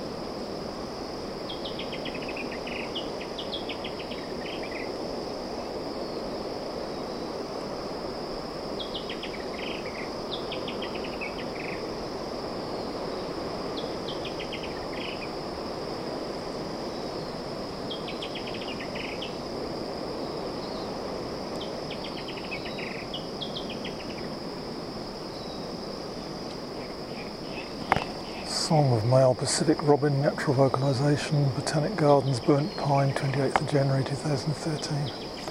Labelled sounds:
Norfolk Robin (Petroica multicolor)
- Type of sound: song